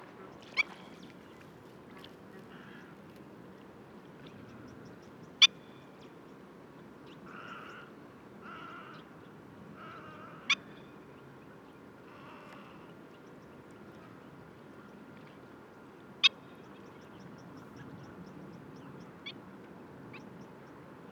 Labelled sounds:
Black-winged Stilt (Himantopus himantopus)
- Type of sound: call
- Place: Budai Township, Taiwan
- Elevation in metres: 0
- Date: 2020-11-04 11:30